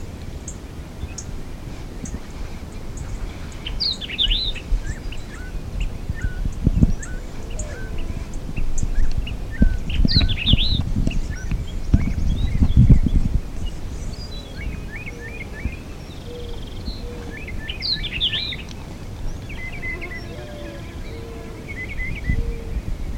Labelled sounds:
White-eyed Vireo (Vireo griseus)
- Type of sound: song
- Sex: male
- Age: adult
- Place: Brownsville, Cameron County, Texas, United States
- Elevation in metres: 10
- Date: 1999-04-11 10:00
- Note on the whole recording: Recorded by Robert Benson and Lisa Christ